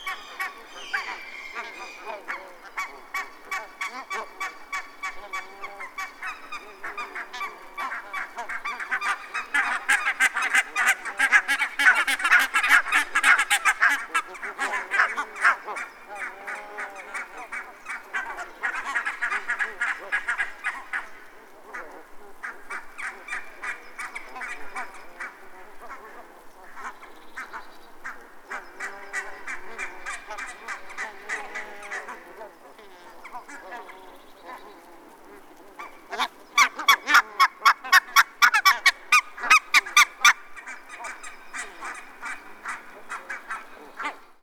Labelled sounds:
Barnacle Goose (Branta leucopsis)
- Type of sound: Flock of Barnacle geese feeding in the park